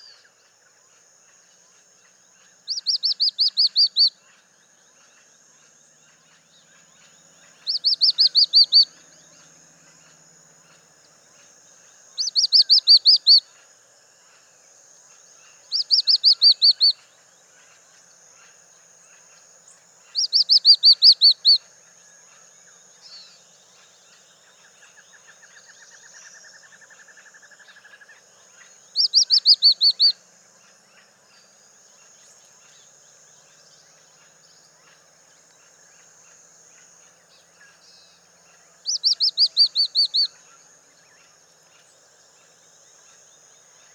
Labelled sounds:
Tropical Gnatcatcher (Polioptila plumbea)
- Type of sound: song